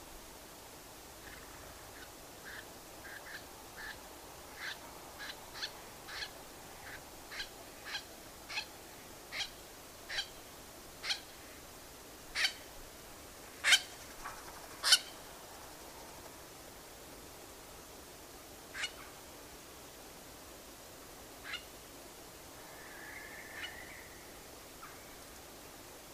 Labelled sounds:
Common Snipe (Gallinago gallinago)
- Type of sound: flight call
- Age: adult
- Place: Pléhédel, Côtes-d'Armor, Bretagne, France
- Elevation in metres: 90
- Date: 2023-04-04 06:30
- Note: A bird passed very close to the microphone